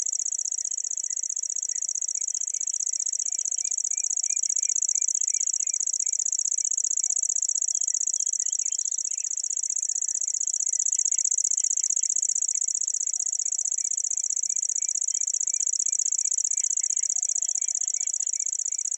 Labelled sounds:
Lanceolated Warbler (Locustella lanceolata)
- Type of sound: song